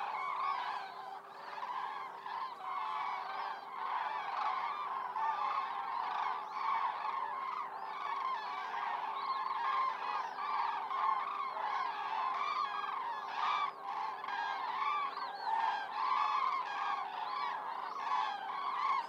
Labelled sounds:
Common Crane (Grus grus)